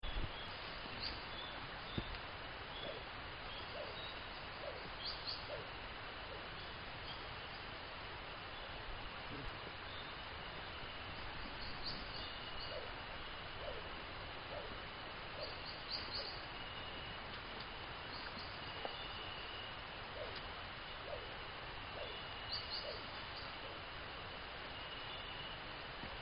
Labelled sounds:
Mottled Owl (Strix virgata)
- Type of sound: song
- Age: adult
- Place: Reserva de la Sociedad civil Karagavi, Colombia
- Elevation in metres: 1900
- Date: 2021-04-01 22:00